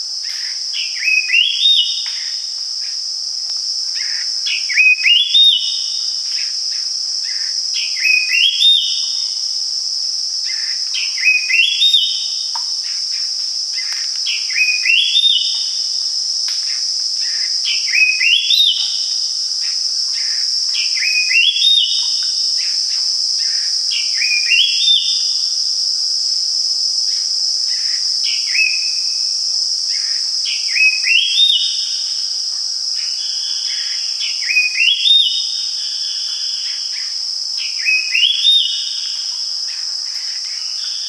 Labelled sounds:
White-chested Babbler (Pellorneum rostratum)
- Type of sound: song